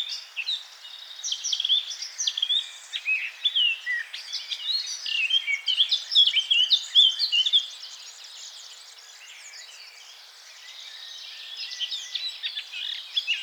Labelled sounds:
Eurasian Blackcap (Sylvia atricapilla)
- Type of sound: song